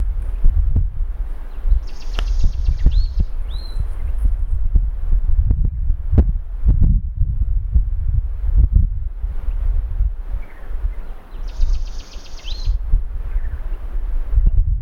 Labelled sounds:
Cinnamon Bracken Warbler (Bradypterus cinnamomeus)
- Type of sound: song
- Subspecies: mildbreadi
- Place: Rwenzori Mountains, Western Region, Uganda
- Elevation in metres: 2600
- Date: 2023-06-29 15:00